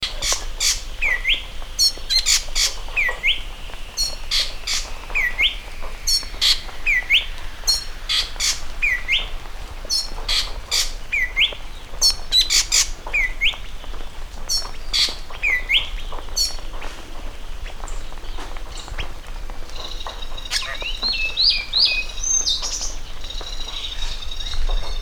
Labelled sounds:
Crested Drongo (Dicrurus forficatus)
- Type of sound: song
- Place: Bemanevika, Bealanana District, Mahajanga Province, Madagascar
- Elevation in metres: 1600
- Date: 2020-12-03 05:40